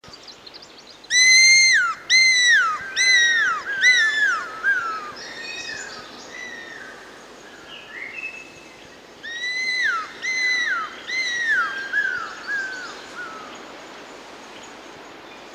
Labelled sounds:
Cuckoo Roller (Leptosomus discolor)
- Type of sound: song
- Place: Ampijoroa Station, Ankarafonsika NP, Mahajanga Prov., Madagascar
- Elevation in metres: 320
- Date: 2001-11-12